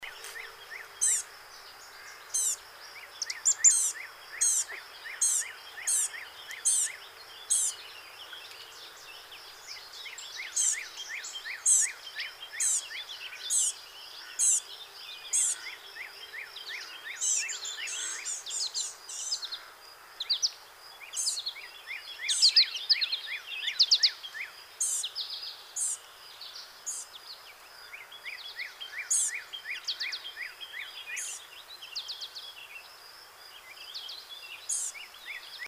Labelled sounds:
Blue-grey Gnatcatcher (Polioptila caerulea)
- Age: juvenile
- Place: Palmyra, NJ, United States
- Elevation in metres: 0
- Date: 2014-06-21 18:30